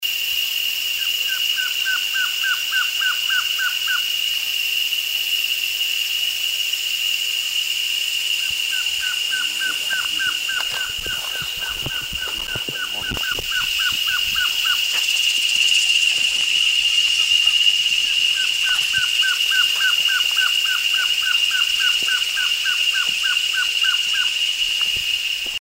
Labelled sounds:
Gartered Trogon (Trogon caligatus)
- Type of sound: song
- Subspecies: sallaei
- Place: Bosque del Rio Tigre Lodge, Osa Peninsula, Costa Rica
- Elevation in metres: 130
- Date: 2014-01-22 10:30